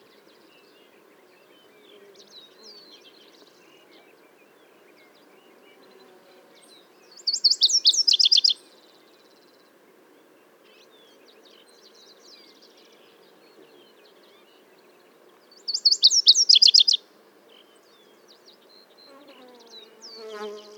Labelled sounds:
Lazuli Bunting (Passerina amoena)
- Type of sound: song